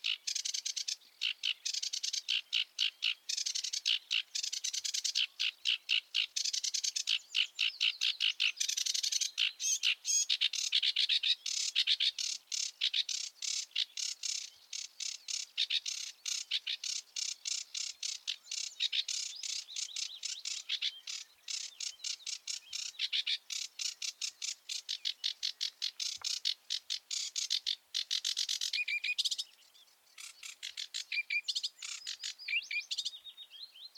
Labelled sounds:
Sedge Warbler (Acrocephalus schoenobaenus)
- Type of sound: song